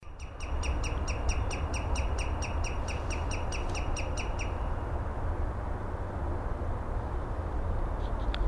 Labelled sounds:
Common Greenshank (Tringa nebularia)
- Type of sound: call
- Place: Plaiaundi, Irun, Gipuzkoa, Euskadi, Spain
- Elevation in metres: 0
- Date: 2015-12-23 12:00